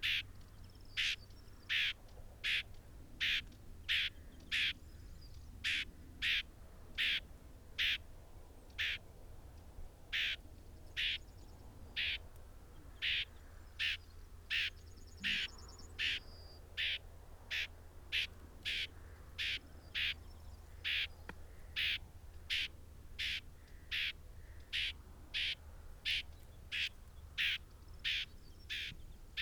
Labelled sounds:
Common Whitethroat (Curruca communis)
- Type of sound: call